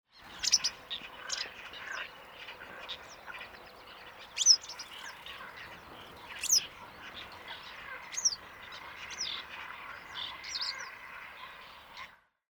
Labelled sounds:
White Wagtail (Motacilla alba)
- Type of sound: call, flight call
- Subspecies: alba
- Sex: male
- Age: adult
- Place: Gmina Urszulin, Powiat włodawski, lubelskie, Poland
- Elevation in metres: 170
- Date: 2020-05-02 18:30